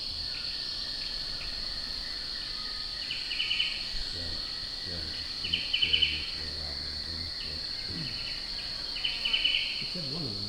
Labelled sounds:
Blyth's Shrike-babbler (Pteruthius aeralatus)
- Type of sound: song